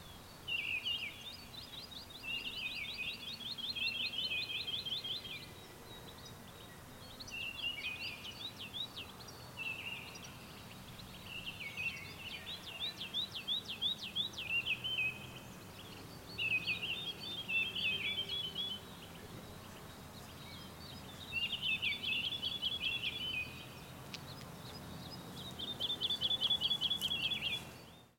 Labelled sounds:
Woodlark (Lullula arborea)
- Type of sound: song